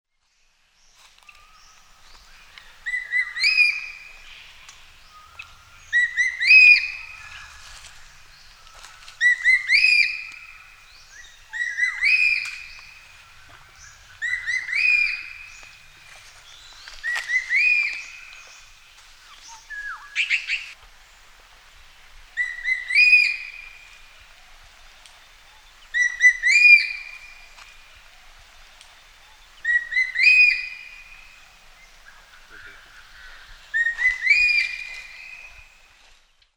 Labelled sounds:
Red-billed Blue Magpie (Urocissa erythroryncha)
- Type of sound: song
- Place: Tmat Boey, Preah Vihear Province, Cambodia
- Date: 2008-02-23